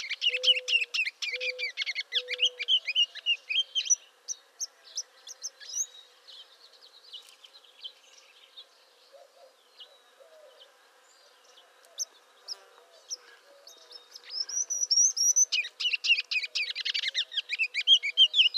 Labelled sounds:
Ruby-crowned Kinglet (Corthylio calendula)